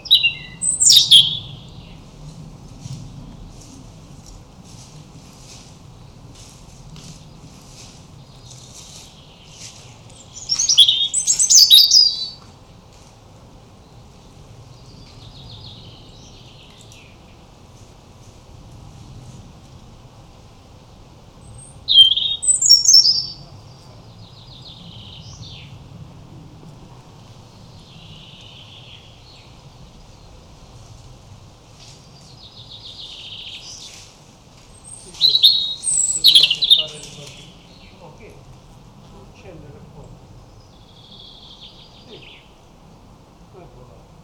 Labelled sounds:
European Robin (Erithacus rubecula)
- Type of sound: song